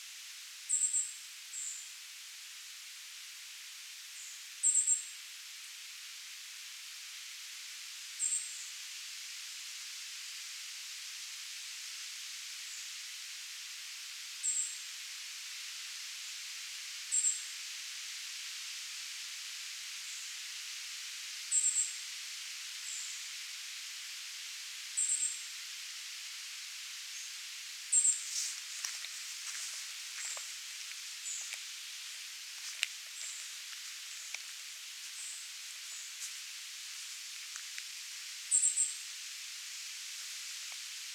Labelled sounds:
Dark-sided Flycatcher (Muscicapa sibirica)
- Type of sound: call